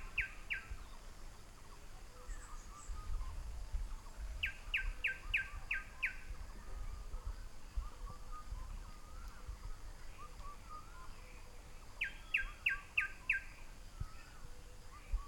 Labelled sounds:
Pin-striped Tit-Babbler (Mixornis gularis)